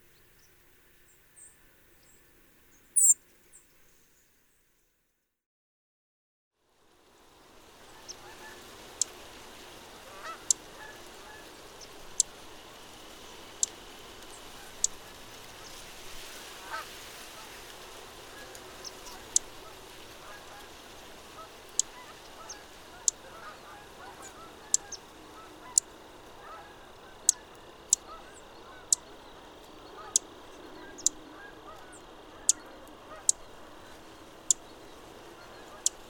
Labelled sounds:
LeConte's Sparrow (Ammospiza leconteii)